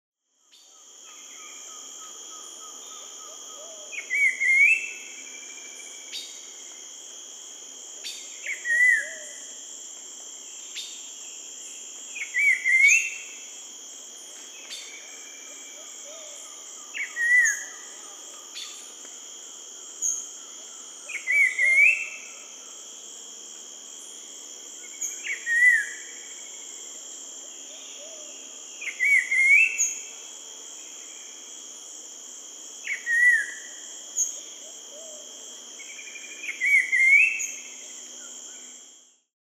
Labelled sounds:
Slate-colored Grosbeak (Saltator grossus)
- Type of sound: song
- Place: Presidente Figueiredo, AM. Iracema Falls Hotel, Brazil
- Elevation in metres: 140
- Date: 2014-07-19 08:30